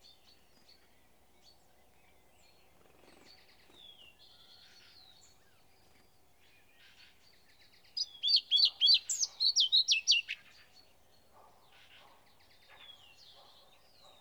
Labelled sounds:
European Pied Flycatcher (Ficedula hypoleuca)
- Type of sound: song